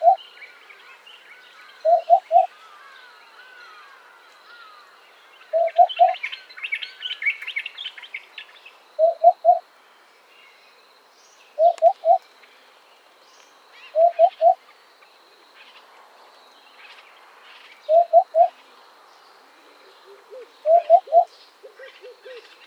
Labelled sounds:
African Hoopoe (Upupa africana)
- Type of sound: song